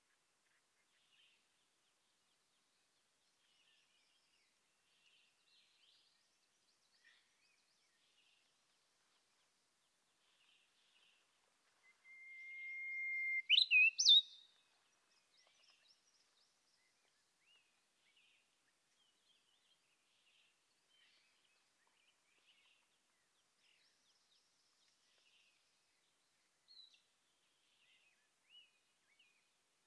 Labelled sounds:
Brown-flanked Bush Warbler (Horornis fortipes)
- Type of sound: song